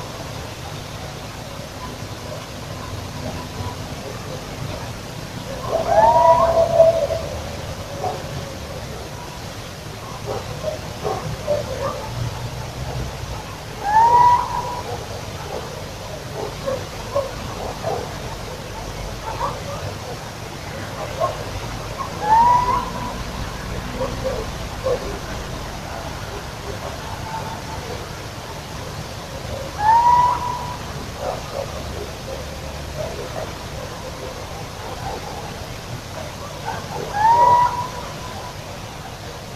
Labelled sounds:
Little Owl (Athene noctua)
- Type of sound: song